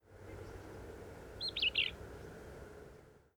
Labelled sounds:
Crested Lark (Galerida cristata)
- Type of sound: flight call
- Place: Muscat Governorate, Oman
- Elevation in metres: 0
- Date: 2018-11-10 06:30